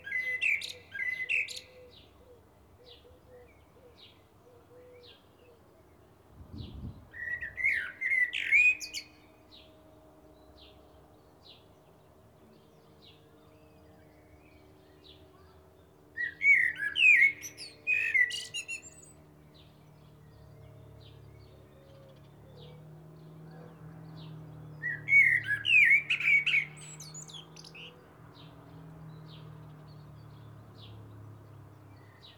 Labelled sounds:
Common Blackbird (Turdus merula)
- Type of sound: song